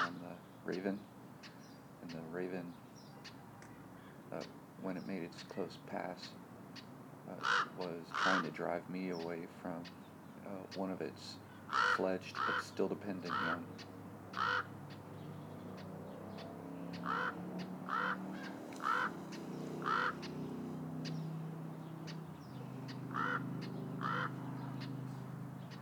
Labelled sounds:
Northern Raven (Corvus corax)